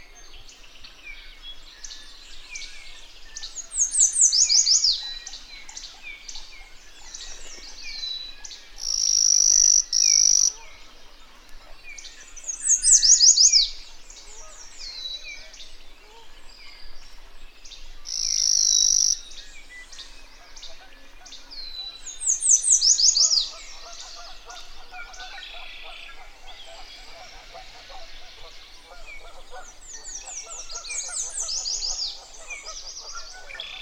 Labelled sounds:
Clay-colored Sparrow (Spizella pallida)
- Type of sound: song